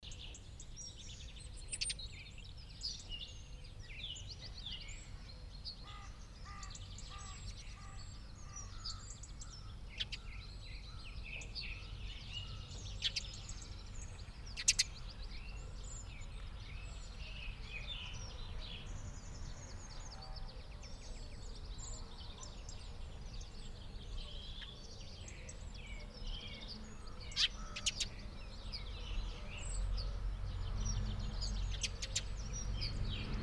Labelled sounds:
Eurasian Tree Sparrow (Passer montanus)
- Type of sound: call
- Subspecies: montanus
- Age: adult
- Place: Ryedale District (near Helperthorpe), North Yorkshire, England, United Kingdom
- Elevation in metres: 80
- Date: 2020-03-07 06:27
- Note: Tree sparrow call ... DPA 4060s to Zoom H5 ... not filtered ... background noise ... lav mics clipped to twigs ... taken from extended recording